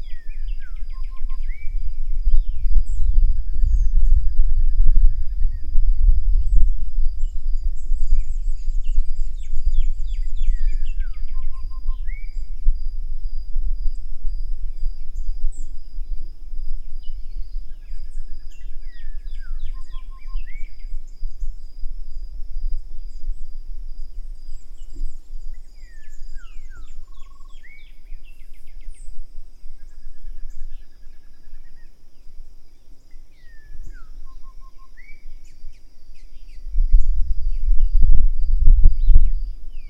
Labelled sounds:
Antioquia Wren (Thryophilus sernai)
- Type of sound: song